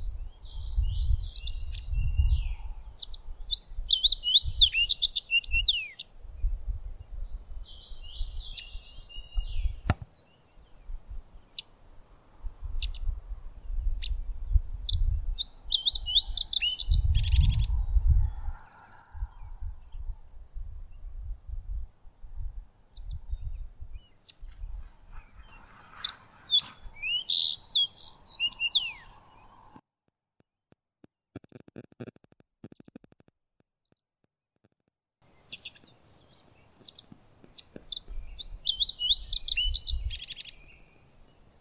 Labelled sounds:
Sooty Fox Sparrow (Passerella unalaschcensis)
- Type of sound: song